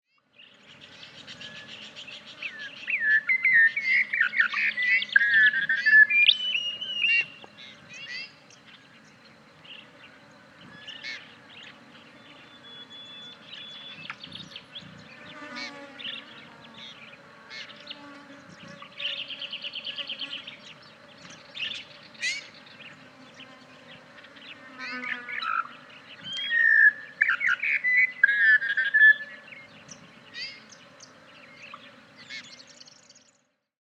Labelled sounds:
Spiny-cheeked Honeyeater (Acanthagenys rufogularis)
- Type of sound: song
- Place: White Cliffs, Central Darling Shire Council, New South Wales, Australia
- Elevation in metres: 160
- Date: 2020-08-24 16:30